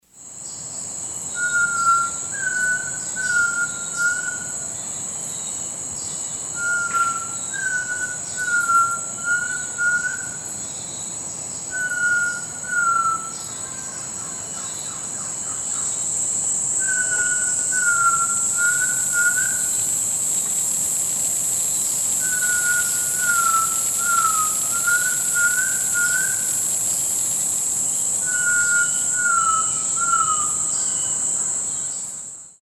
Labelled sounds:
Tawny-faced Quail (Rhynchortyx cinctus)
- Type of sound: song
- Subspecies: australis
- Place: Esmeraldas: right bank Rio Santiago, above Estero Pote 7 km E Playa de Oro, Ecuador
- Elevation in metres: 120
- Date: 1999-10-18 10:55